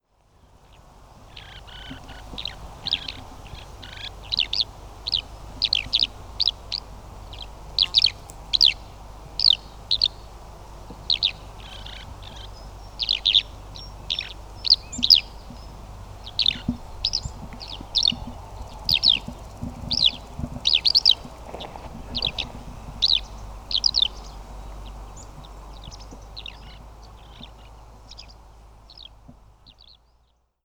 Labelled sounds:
Eurasian Skylark (Alauda arvensis)
- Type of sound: flight call
- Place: Bocchigliero, Province of Cosenza, Calabria, Italy
- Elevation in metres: 1100
- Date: 2022-10-23 10:39